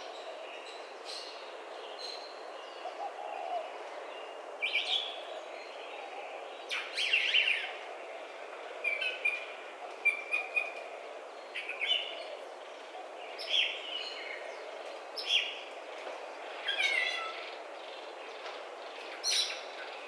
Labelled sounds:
Chinese Blackbird (Turdus mandarinus)